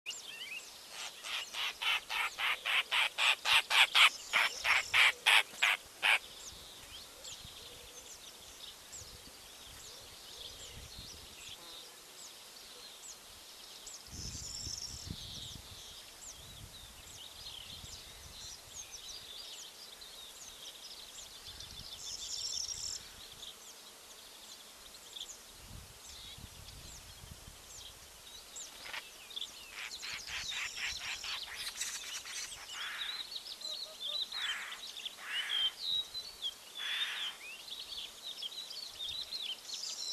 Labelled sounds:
Eurasian Hoopoe (Upupa epops)
- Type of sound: call
- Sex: female, male
- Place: embalse del gergal, sevilla, andalucía, Spain
- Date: 2016-03-14
- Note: Cortejo de una pareja. Grabado en la zona de contacto entre un pinar y un trigal, también hay una casita y un par de olivos